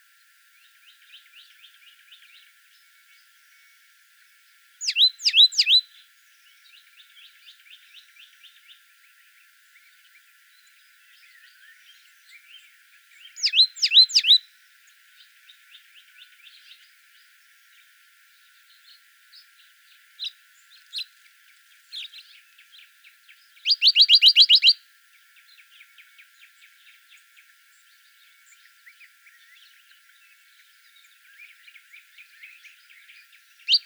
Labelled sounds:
Canyon Towhee (Melozone fusca)
- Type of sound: song